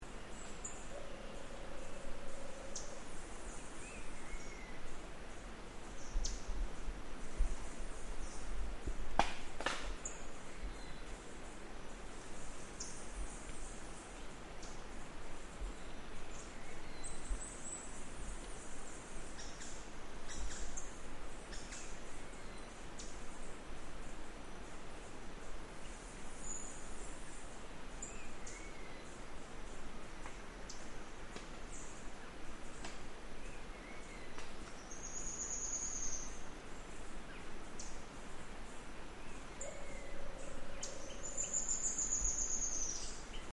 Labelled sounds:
Red-headed Barbet (Eubucco bourcierii)
- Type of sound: song
- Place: Cabanas Copalinga, Zamora, Zamora-Chinchipe, Ecuador
- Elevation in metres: 1330
- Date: 2011-05-01 11:24